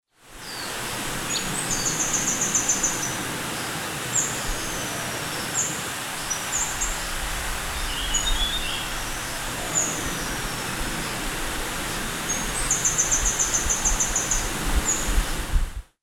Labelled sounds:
Plain Flowerpecker (Dicaeum minullum)
- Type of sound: song
- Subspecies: uchidai
- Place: Wulai Waterfall, Wulai Township, Taipei County, Taiwan
- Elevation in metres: 300
- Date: 2010-04-20 10:49